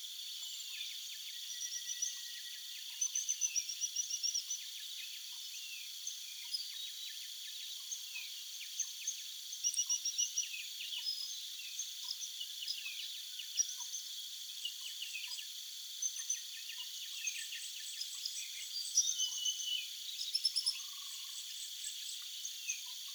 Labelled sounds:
Grey-breasted Prinia (Prinia hodgsonii)